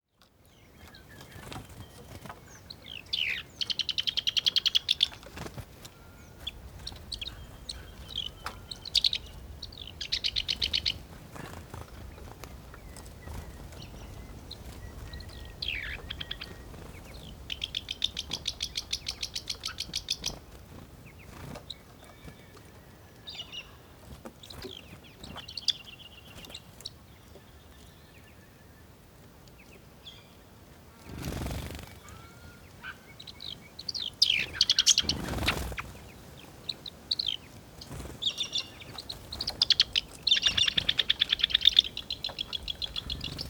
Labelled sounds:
Brown-headed Honeyeater (Melithreptus brevirostris)
- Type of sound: call, song
- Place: Gluepot, South Australia, Australia
- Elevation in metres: 60
- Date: 2020-09-06 08:30